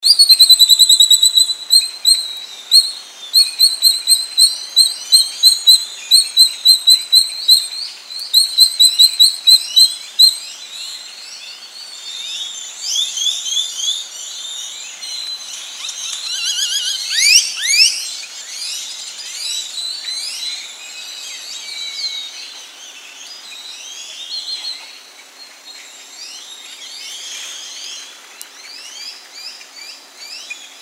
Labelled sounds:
Great-tailed Grackle (Quiscalus mexicanus)
- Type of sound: call, song
- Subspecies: peruvianus
- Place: Country Inn & Suites, Panama City, Panama
- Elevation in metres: 0
- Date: 2009-01-16
- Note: Rapid call series followed by song. A large noisey gathering outside the hotel